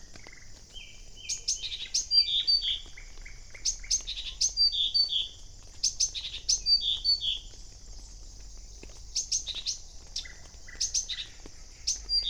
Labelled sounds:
Blyth's Reed Warbler (Acrocephalus dumetorum)
- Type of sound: song